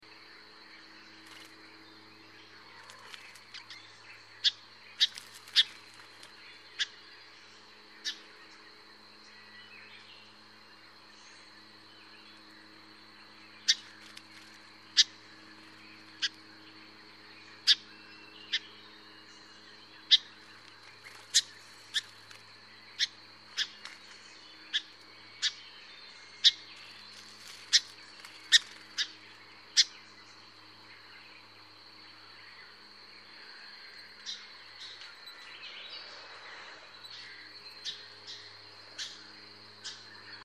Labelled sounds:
Vanikoro Flycatcher (Myiagra vanikorensis)
- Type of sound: call
- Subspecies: rufiventris
- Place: Abaca Lodge, Abaca, Koroyanitu Heritage Park, Viti Levu, Fiji
- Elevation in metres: 500
- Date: 2012-06-05 07:08
- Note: calls of a bird foraging in a tree. Recording equipment: Telinga Pro 7 stereo dat mic, sound devices 702